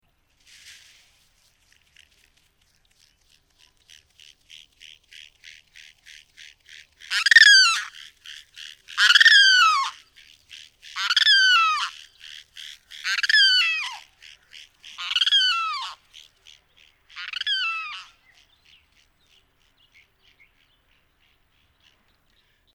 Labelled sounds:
Limpkin (Aramus guarauna)
- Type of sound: call
- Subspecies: pictus
- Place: Chapel Trail Nature Preserve, Pembroke Pines, Broward Co., Florida, United States
- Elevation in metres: 8
- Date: 2012-05-19 11:20
- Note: natural vocalization; calls (or song?) from a bird in flight, with quiet but noticeable winnowing sounds made by the wings in flight